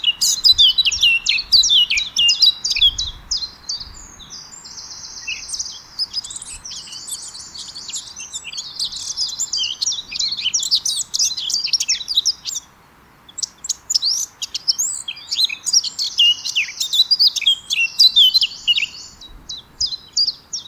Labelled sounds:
Eurasian Blackcap (Sylvia atricapilla)
- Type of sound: song